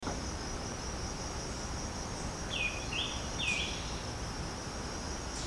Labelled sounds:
Greenish Schiffornis (Schiffornis virescens)
- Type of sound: song
- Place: parque nacional da serra do itajaí, Brazil
- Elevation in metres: 500
- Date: 2010-07-08